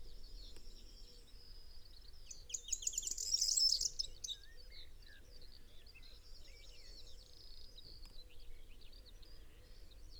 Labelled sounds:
Corn Bunting (Emberiza calandra)
- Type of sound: song
- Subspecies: calandra
- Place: Ryedale District (near West Lutton), North Yorkshire, England, United Kingdom
- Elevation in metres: 80
- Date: 2023-05-07 08:19